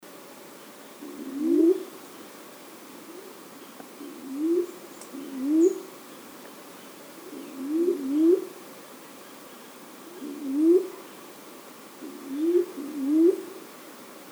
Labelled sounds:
Red-eared Fruit Dove (Ptilinopus fischeri)
- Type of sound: song
- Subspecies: centralis
- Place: Wolo, Kolaka Regency, South East Sulawesi, Indonesia
- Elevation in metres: 2200
- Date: 2018-09-20 14:09